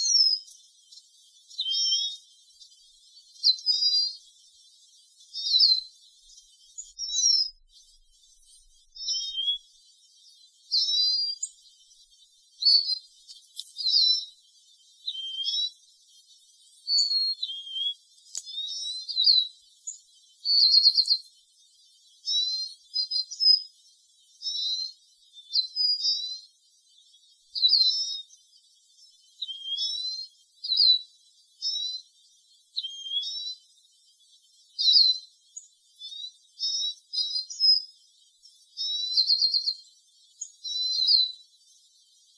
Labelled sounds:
Lesser Goldfinch (Spinus psaltria)
- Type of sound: song